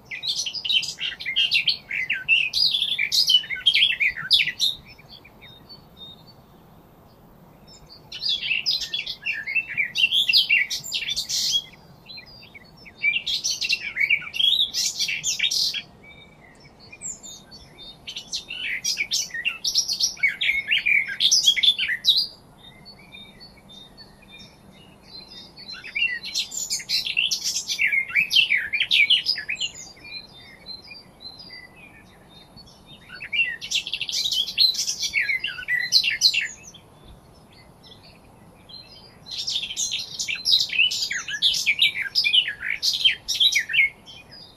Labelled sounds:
Garden Warbler (Sylvia borin)
- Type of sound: song